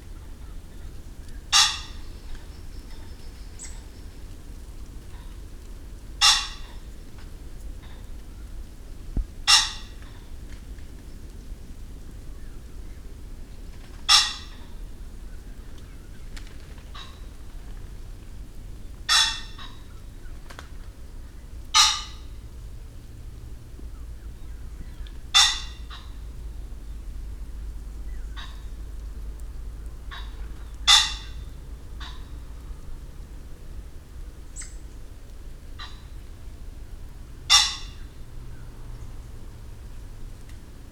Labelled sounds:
Common Pheasant (Phasianus colchicus)
- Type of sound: call